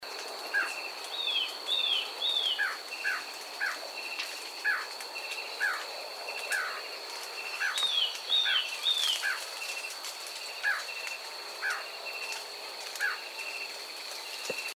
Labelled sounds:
Grey-eyed Greenlet (Hylophilus amaurocephalus)
- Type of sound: song
- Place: Araripe National Forest, Crato, Ceará State, Brazil
- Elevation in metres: 900
- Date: 2013-01-16 07:00
- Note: Natural song from unseen bird in canopy of short-stature (canopy about 10-12m) sandy-soil forest